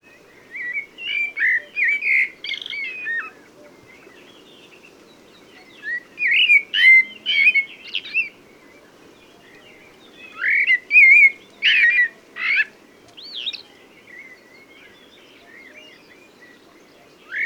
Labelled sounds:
Common Blackbird (Turdus merula)
- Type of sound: song
- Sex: male
- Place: PN de Monfrague, Extremadura, Spain
- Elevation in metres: 280
- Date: 2013-04-07 07:16